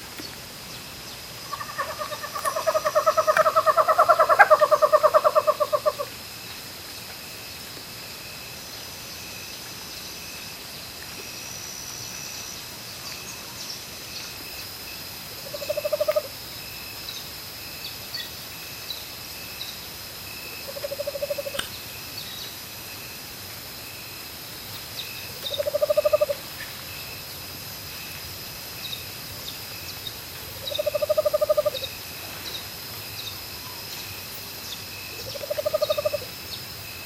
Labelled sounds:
Tropical Screech Owl (Megascops choliba)
- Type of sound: call, song
- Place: Aparecida de Goiânia, Viveiro Madeira Real, Goiás, Brazil
- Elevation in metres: 750
- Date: 2022-03-05 5:38